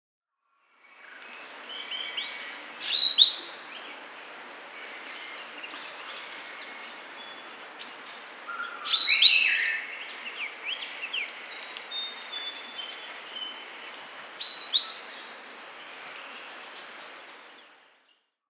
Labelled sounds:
Yellow-breasted Boatbill (Machaerirhynchus flaviventer)
- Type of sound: call
- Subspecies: secundus
- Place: Twin Bridges (near Rossville), Cook Shire, Queensland, Australia
- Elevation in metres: 200
- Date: 2018-09-05 07:00